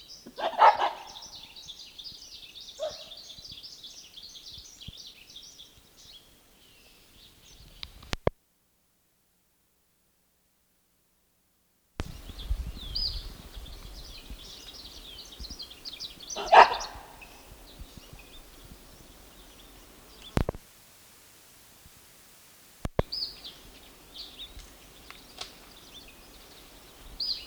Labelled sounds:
Rwenzori Double-collared Sunbird (Cinnyris stuhlmanni)